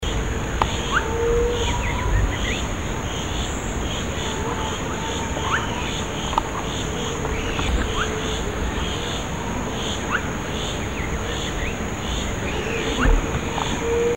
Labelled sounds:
Crested Oropendola (Psarocolius decumanus)
- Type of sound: call
- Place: Reserva Los Besotes_Vereda Los Besotes (Cerro Los Besotes), municipio Valledupar, Cesar, Colombia
- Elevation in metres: 330
- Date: 2001-05-24 10:00